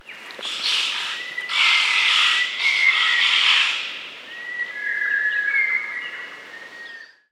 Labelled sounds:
White-winged Chough (Corcorax melanorhamphos)
- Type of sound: alarm call, call
- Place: Darlington Point, New South Wales, Australia
- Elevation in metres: 130
- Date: 2013-10-18 11:00
- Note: Harsh scolding as I approached, mixed with melodic downslurred whistle, typical of the species